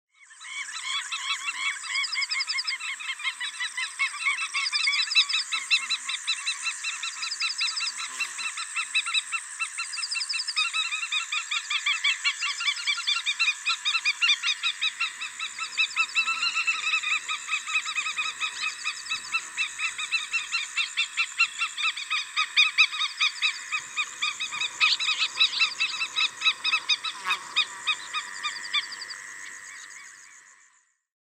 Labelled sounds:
African Wattled Lapwing (Vanellus senegallus)
- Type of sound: call
- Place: Chitunta plain, Mwinilunga, North-Western province, Zambia
- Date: 2019-09-23 16:30